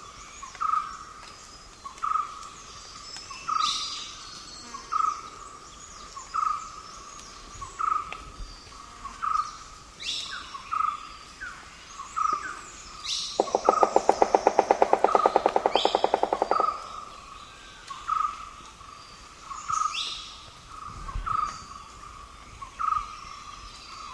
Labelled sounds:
White-bellied Woodpecker (Dryocopus javensis)
- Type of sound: drumming